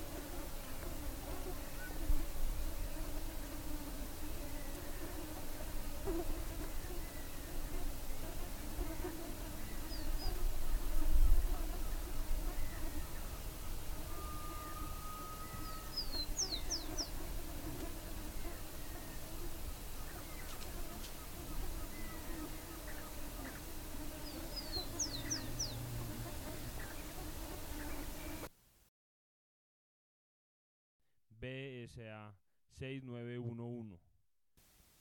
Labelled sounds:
Rufous-collared Sparrow (Zonotrichia capensis)